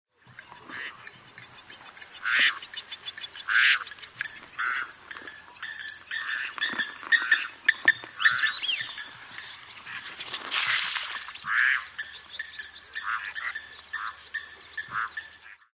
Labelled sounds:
Yellow-billed Duck (Anas undulata)
- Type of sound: call
- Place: Nylsvley Nature Reserve, Limpopo, South Africa
- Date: 2013-02-02 18:00